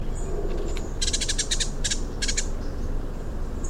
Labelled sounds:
Ruby-crowned Kinglet (Corthylio calendula)
- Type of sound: call
- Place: Mx, Distrito Federal, Lomas de Bezares, Calle Colina, Mexico
- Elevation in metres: 2400
- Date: 2015-11-01 09:00